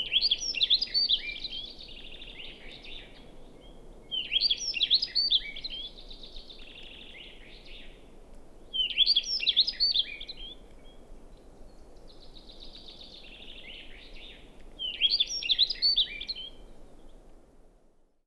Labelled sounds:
Rustic Bunting (Emberiza rustica)
- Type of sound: song